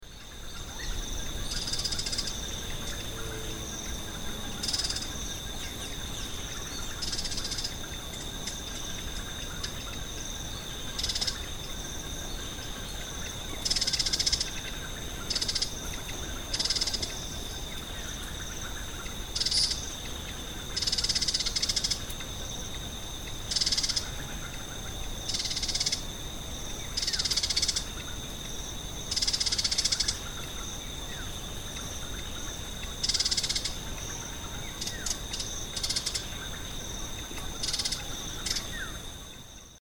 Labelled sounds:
Olive-bellied Sunbird (Cinnyris chloropygius)
- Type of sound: alarm call
- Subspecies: chloropygius
- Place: Forêt d'Ebogo, Nyong-et-So, Cameroon
- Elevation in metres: 650
- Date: 2012-12-16 11:30